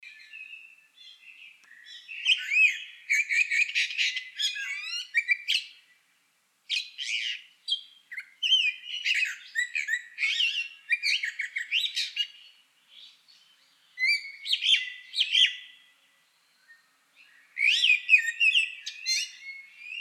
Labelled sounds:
Chinese Blackbird (Turdus mandarinus)
- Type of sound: imitation, song
- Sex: male
- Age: adult
- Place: Yingzhou Park (North Gate) (near Shanghai), Shang Hai Shi, China
- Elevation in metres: 0
- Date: 2014-03-18 05:39
- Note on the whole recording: BY SONY PCM-D50、mimicry light-vented bulbul